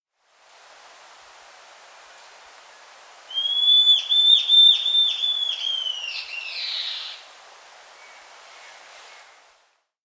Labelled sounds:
Hairy-crested Antbird (Rhegmatorhina melanosticta)
- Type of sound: song
- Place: Amazon Manu Lodge, Madre de Dios, Peru
- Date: 2009-07-26 07:30
- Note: ID certainty 100%. (Archiv. tape 544 side A track 161 seq. A)